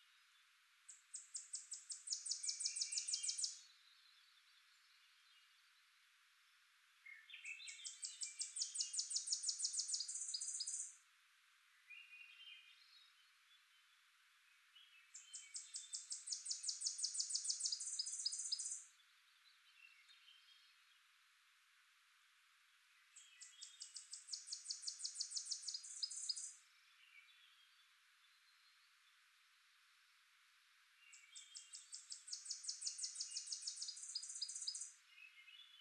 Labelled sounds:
Tennessee Warbler (Leiothlypis peregrina)
- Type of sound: song